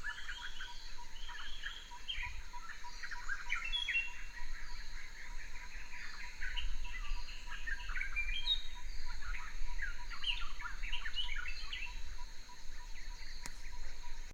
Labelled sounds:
Little Greenbul (Eurillas virens)
- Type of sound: song